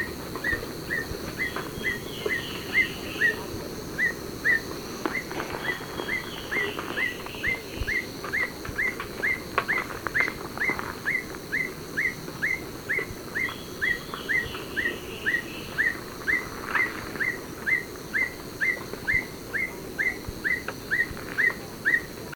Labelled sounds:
Black Bushbird (Neoctantes niger)
- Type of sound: song